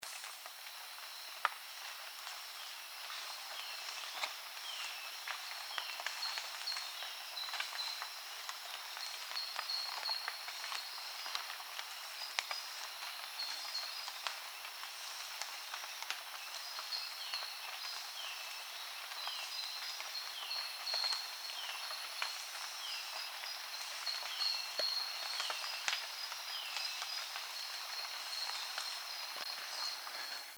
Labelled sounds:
Black-capped Becard (Pachyramphus marginatus)
- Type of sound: dawn song
- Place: Sacha Lodge, Sucumbios, Ecuador
- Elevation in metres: 250
- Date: 2006-08-03 05:50
- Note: Distant natural song from unseen bird singing from canopy (25-30m up) of humid forest. Originally identified as Zimmerius gracilipes, I have reidentified the voice as this species thanks to input from Niels Krabbe, Joe Tobias, and Bret Whitney